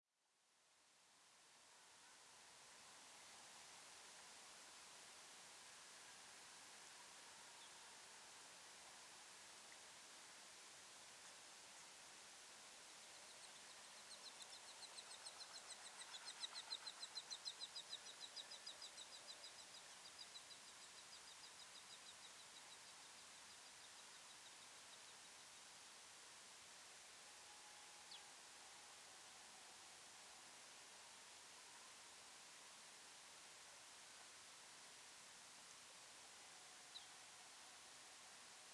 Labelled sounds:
Lapland Longspur (Calcarius lapponicus)
- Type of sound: nocturnal flight call
- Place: Hällögern; Västerbotten, Sweden
- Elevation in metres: 0
- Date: 2023-09-08 23:30